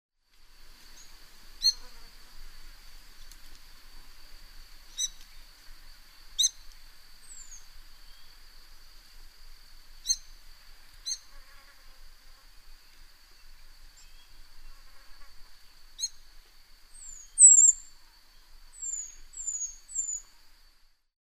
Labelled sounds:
Swamp Flycatcher (Muscicapa aquatica)